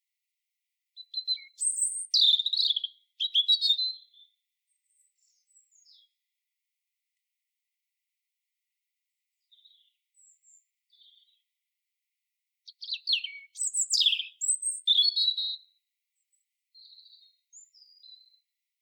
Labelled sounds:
European Robin (Erithacus rubecula)
- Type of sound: song